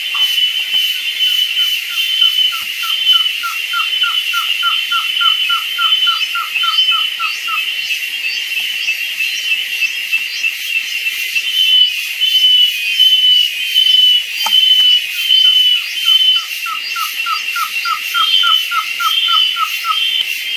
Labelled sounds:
Surucua Trogon (Trogon surrucura)
- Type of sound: song
- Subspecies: surrucura
- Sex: male
- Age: adult
- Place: Taquaral de Goiás, Taquaral de Goiás, Goiás, Brazil
- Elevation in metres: 750
- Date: 2021-10-21 7:18